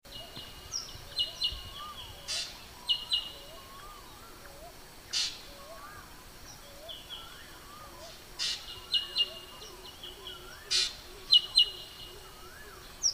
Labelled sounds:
Black Drongo (Dicrurus macrocercus)
- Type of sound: call
- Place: Western Siem Pang area 1, Cambodia
- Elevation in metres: 74
- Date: 2011-02-15 06:30
- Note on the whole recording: bird seen calling